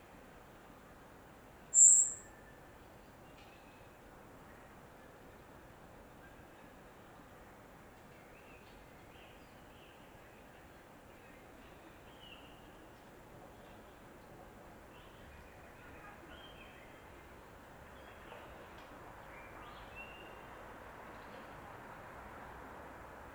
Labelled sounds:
Grey-backed Thrush (Turdus hortulorum)
- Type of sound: call